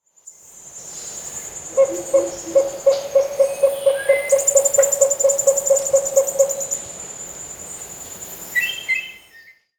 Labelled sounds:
Red-crowned Barbet (Psilopogon rafflesii)
- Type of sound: song
- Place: Bako National Park, Kuching, Sarawak, Malaysia
- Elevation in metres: 30
- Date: 2011-11-01 08:00